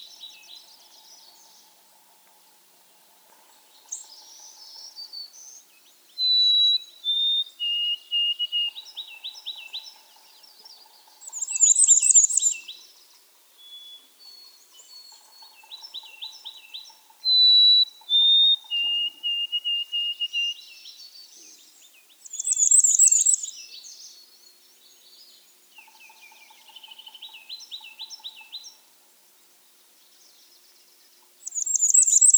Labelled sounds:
Bay-breasted Warbler (Setophaga castanea)
- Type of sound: song